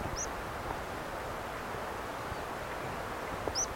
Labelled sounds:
Meadow Pipit (Anthus pratensis)
- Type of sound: call
- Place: Gedser, Kroghage, Denmark
- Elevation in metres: 3
- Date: 2017-11-05 07:08
- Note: Filtering option 'high pass' used in Audacity. In addition, a volume increase applied. I do think this is rather close to some of the rock pipit recordings so certainty of this recording is not 100%. Call from bird on migration